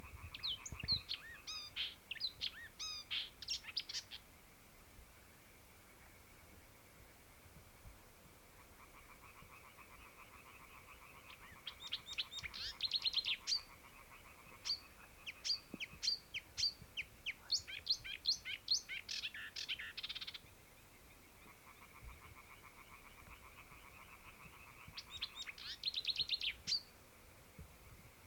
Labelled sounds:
Marsh Warbler (Acrocephalus palustris)
- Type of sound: song
- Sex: male
- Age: adult
- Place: Arrondissement d'Abbeville (near Ponthoile), Somme, Hauts-de-France, France
- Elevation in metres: 10
- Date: 2021-06-04 00:42